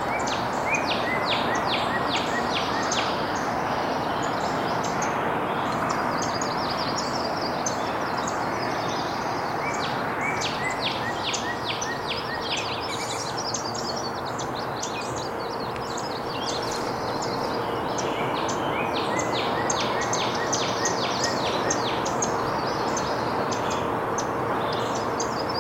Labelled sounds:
Palm Warbler (Setophaga palmarum)